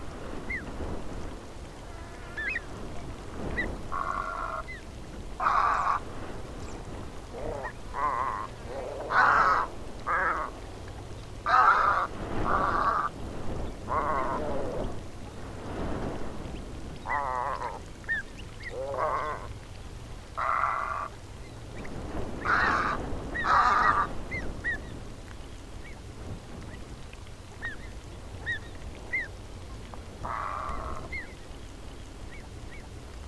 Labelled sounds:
Little Egret (Egretta garzetta)
- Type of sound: call